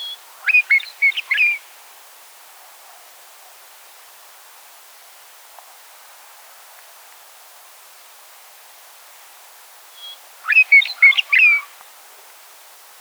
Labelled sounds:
Western Meadowlark (Sturnella neglecta)